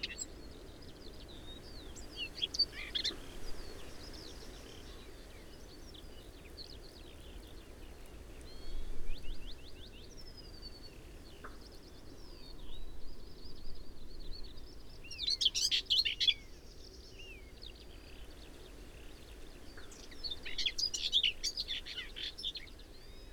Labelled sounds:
Common Whitethroat (Curruca communis)